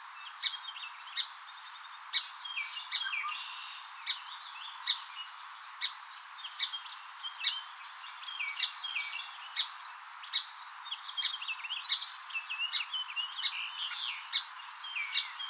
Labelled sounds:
Song Sparrow (Melospiza melodia)
- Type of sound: call